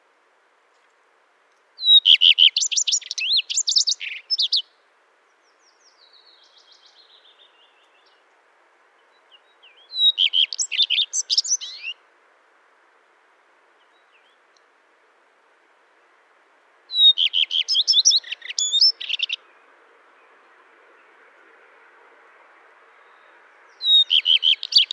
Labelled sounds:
Common Redstart (Phoenicurus phoenicurus)
- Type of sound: song
- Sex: female, male
- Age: adult
- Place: Lierne, Trøndelag, Norway
- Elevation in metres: 440
- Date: 2020-06-09 12:50